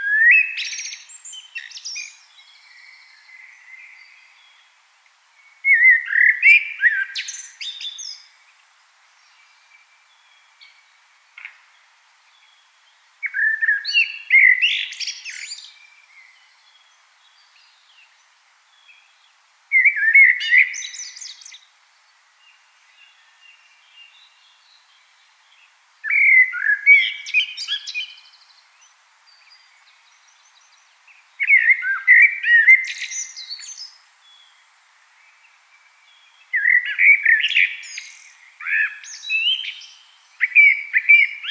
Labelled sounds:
Common Blackbird (Turdus merula)
- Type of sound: song